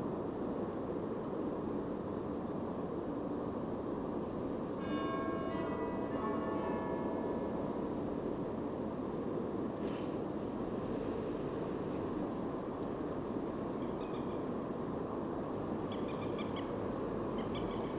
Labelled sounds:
Common Moorhen (Gallinula chloropus)